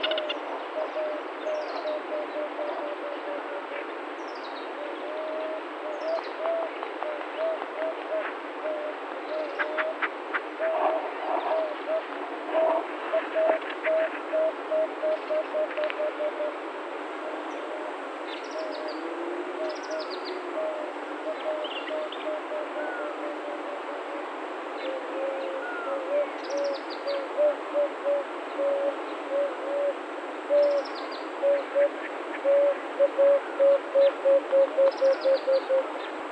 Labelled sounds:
Emerald-spotted Wood Dove (Turtur chalcospilos)
- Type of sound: song
- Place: Malindi, Malindi, Kilifi County, Kenya
- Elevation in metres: 10
- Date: 2022-04-22 08:30
- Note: song, in background also a mystery sunbird singing